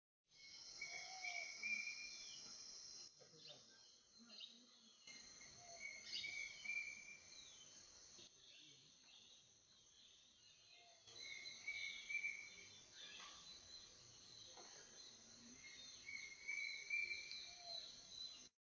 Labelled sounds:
Bright-rumped Attila (Attila spadiceus)
- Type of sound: song
- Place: Puerto Asís, Putumayo, Colombia
- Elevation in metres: 280
- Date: 2018-05-05 03:00